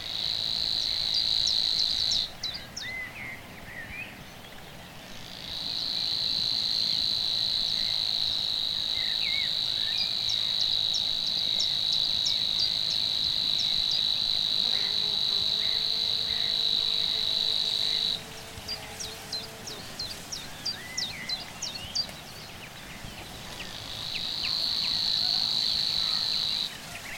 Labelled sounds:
Savi's Warbler (Locustella luscinioides)
- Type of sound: song
- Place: Diepholz (near Hüde), Detmold, Lower Saxony, Germany
- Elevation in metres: 40
- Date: 2023-06-01 16:30